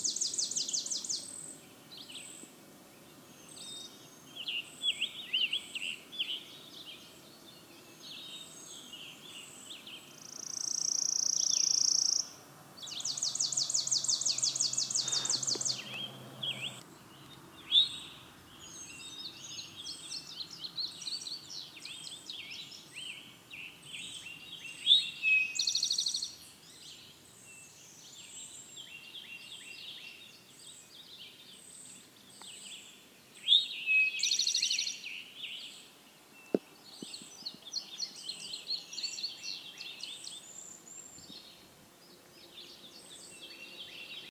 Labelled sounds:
Chipping Sparrow (Spizella passerina)
- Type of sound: song